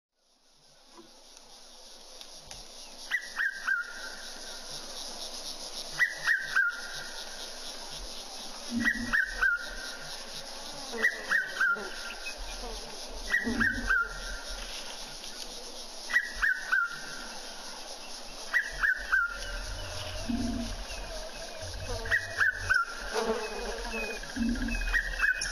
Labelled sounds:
Red-chested Cuckoo (Cuculus solitarius)
- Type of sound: call
- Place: Djuma Private Game Reserve, Mpumalanga, South Africa
- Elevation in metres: 380
- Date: 2015-10-23 11:02